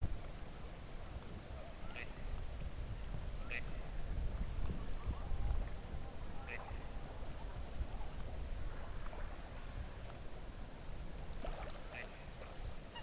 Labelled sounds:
Gadwall (Mareca strepera)
- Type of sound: call
- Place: Gmina Koniecpol (near Okołowice), częstochowski, śląskie, Poland
- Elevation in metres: 220
- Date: 2019-11-10 10:00